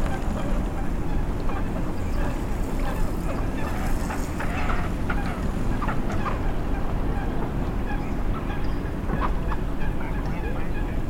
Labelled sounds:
Tufted Duck (Aythya fuligula)
- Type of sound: call